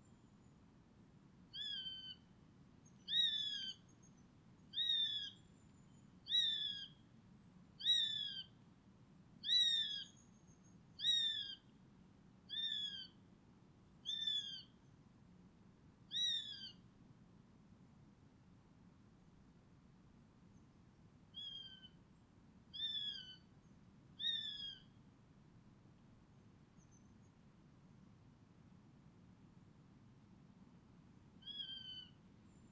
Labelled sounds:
Eurasian Sparrowhawk (Accipiter nisus)
- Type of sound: call